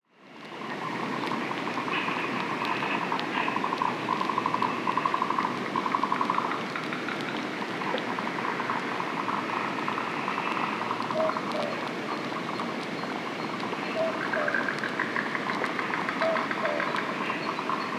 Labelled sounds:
Blue Mountains Tree Frog (Ranoidea citropa)
- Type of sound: advertisement call
- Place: Burralow Creek Campground, Blue Mountains, Australia
- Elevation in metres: 320
- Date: 2017-10-15 21:00